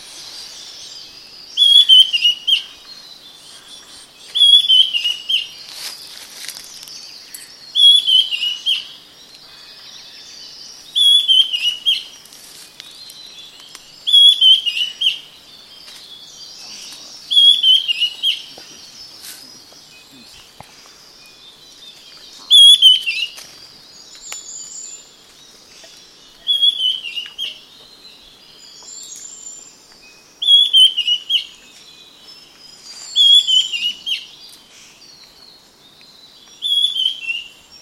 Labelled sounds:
Mountain Wren-Babbler (Gypsophila crassa)
- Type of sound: song
- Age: adult
- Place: Bukit Ular trail, Mount Kinabalu, Sabah, Borneo, Malaysia
- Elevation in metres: 1900
- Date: 2016-05-02 08:00